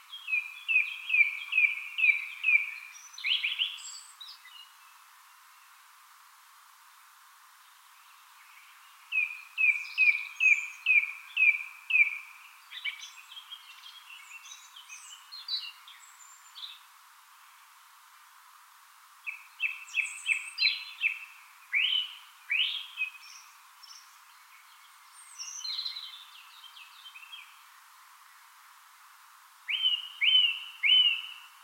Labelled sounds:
Song Thrush (Turdus philomelos)
- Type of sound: song